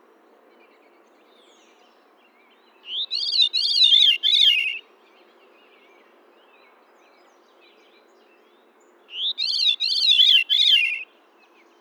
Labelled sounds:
Veery (Catharus fuscescens)